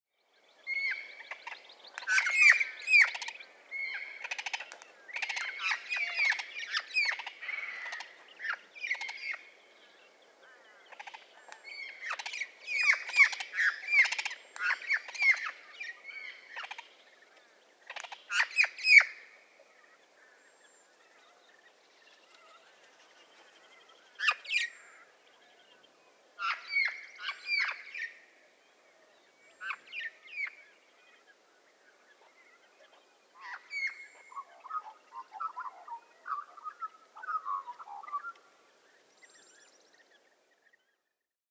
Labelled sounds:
Australian Magpie (Gymnorhina tibicen)
- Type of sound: alarm call
- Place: Paroo Darling National Park, New South Wales, Australia
- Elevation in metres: 120
- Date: 2021-10-06 08:00
- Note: Australia Magpies harassing a Brown Falcon which is making the chattering calls